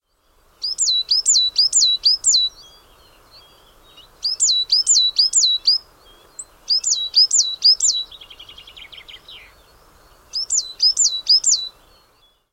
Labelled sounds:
Coal Tit (Periparus ater)
- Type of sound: song
- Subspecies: sardus
- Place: Corte, Corsica, France
- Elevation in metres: 550
- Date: 2011-04-02 07:00